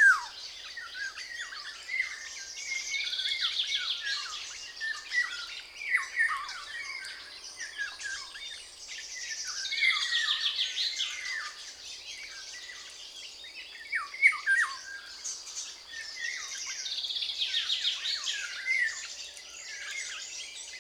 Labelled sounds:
Eurasian Golden Oriole (Oriolus oriolus)